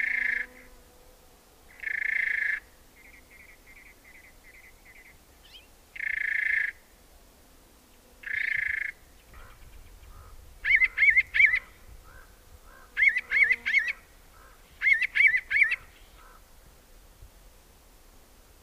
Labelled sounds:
Northern Mockingbird (Mimus polyglottos)
- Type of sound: song